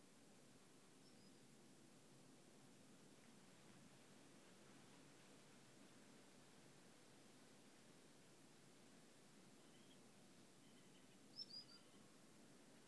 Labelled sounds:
Common Sandpiper (Actitis hypoleucos)
- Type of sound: call, nocturnal flight call
- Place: Knott End-on-Sea, Fylde, Lancashire, England, United Kingdom
- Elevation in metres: 0
- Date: 2016-05-28 01:57